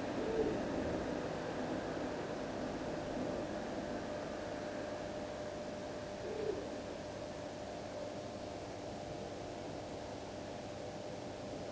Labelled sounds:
Eurasian Eagle-Owl (Bubo bubo)
- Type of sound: nocturnal flight call